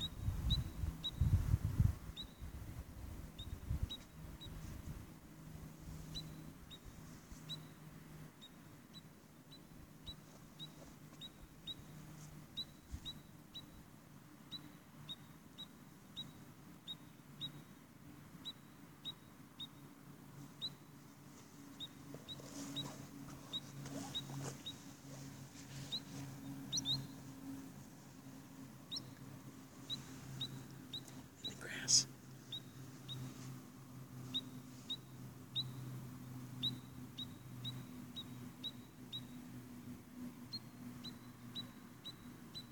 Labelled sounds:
Spotted Sandpiper (Actitis macularius)
- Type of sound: call